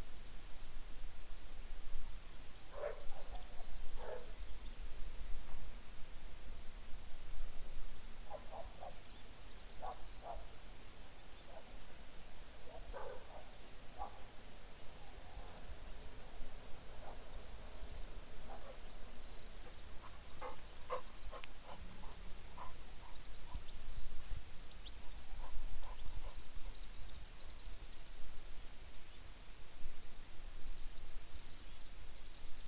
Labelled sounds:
European Serin (Serinus serinus)
- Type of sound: song